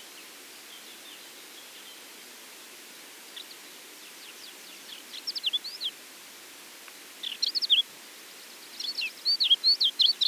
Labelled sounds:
Whinchat (Saxicola rubetra)
- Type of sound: song